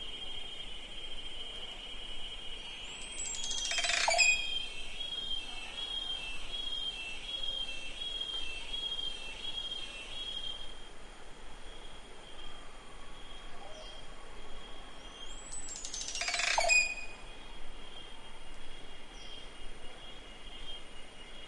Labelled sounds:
Olive Oropendola (Psarocolius bifasciatus)
- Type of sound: song